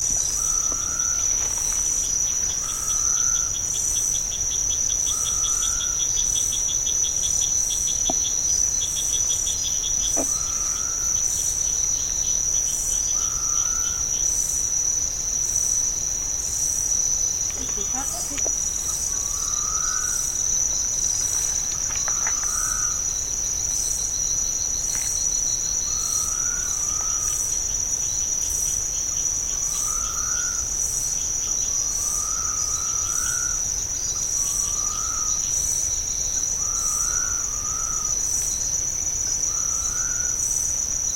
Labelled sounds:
Hispaniolan Nightjar (Antrostomus ekmani)
- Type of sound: call
- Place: Sierra de Bahoruco, near the Park Sign, Independencia, Dominican Republic
- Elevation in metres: 550
- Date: 2013-11-02 18:36
- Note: Two Hispaniolan nightjars are audible on this recording. Shortly before we heard these birds, we used playback to elicit a response from least poorwill (aka least pauraque), and while that bird was vocalizing, the nightjars started to call. Numerous loud insects are also audible as is the voice of one person in our group. Habitat: broadleaf forest on the north side of the mountains. Modifications to the file: cropped at both ends and amplified by a factor of eight. Equipment: Olympus LS-10 & a Sennheiser MKE-400 short shotgun microphone